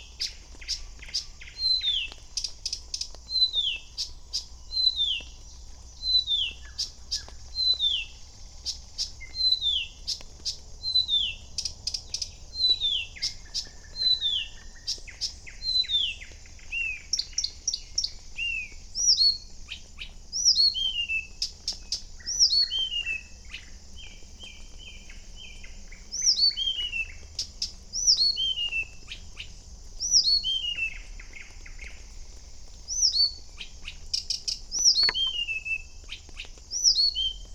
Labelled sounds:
Blyth's Reed Warbler (Acrocephalus dumetorum)
- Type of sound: song